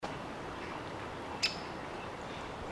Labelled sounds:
Great Spotted Woodpecker (Dendrocopos major)
- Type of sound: call
- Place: City of Westminster (near London), Greater London, England, United Kingdom
- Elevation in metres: 30
- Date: 2014-10-26 11:30